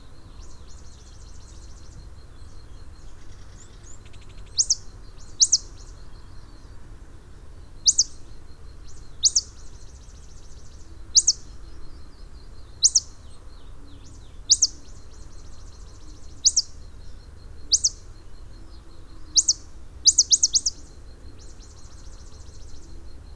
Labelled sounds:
Bridled Sparrow (Peucaea mystacalis)
- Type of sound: song